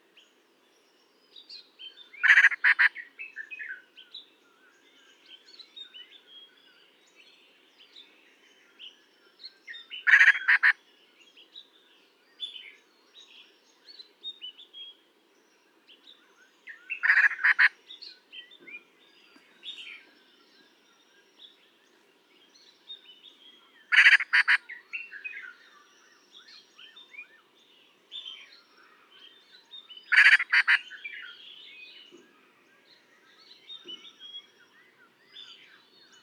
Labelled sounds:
Grey Treepie (Dendrocitta formosae)
- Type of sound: call